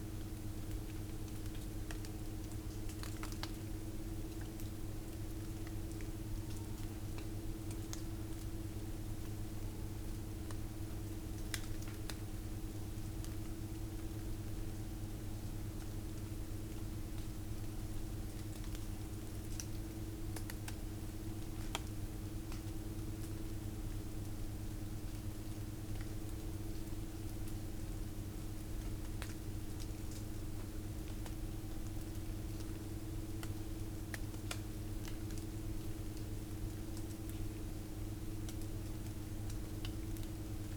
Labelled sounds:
Tawny Owl (Strix aluco)
- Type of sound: call